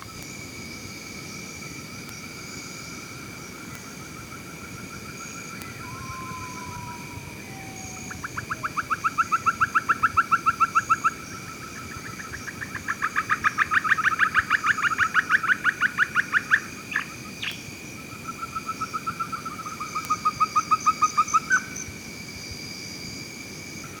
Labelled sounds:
Pacific Pygmy Owl (Glaucidium peruanum)
- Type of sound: song